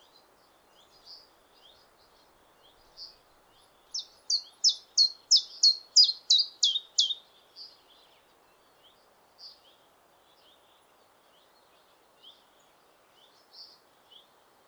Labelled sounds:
Common Chiffchaff (Phylloscopus collybita)
- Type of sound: song